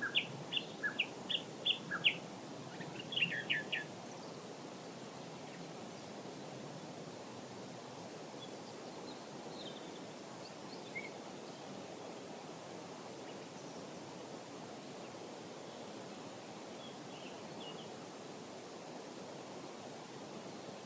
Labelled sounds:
Song Thrush (Turdus philomelos)
- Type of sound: song